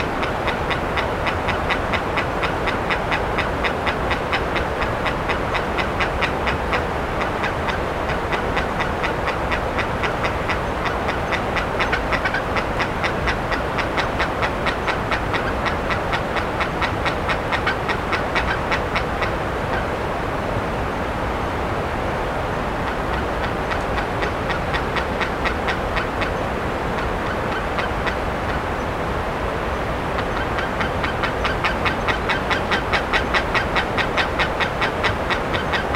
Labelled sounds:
Andean Guan (Penelope montagnii)
- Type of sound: call